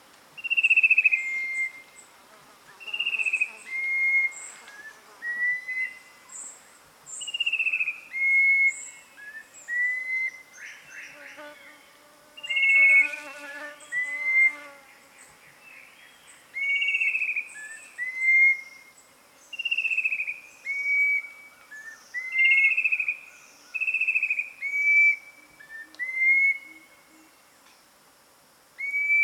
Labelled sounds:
Chestnut-breasted Cuckoo (Cacomantis castaneiventris)
- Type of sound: call